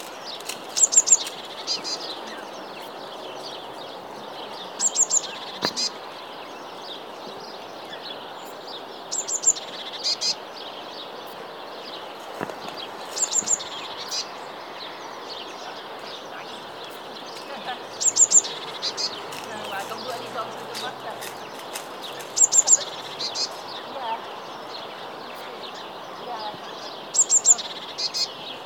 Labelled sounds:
Eurasian Blue Tit (Cyanistes caeruleus)
- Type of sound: call
- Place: Great Britain (near Saint Mellons), Cardiff, Wales, United Kingdom
- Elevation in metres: 10
- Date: 2021-01-25 13:28
- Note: unmodified, human voices in background. Habitat: high in tree, approx 35m from lake in urban parkland. behaviour unknown (bird unseen). Plumage, age, sex and condition unknown (bird unseen). Light/conditions: dry and clear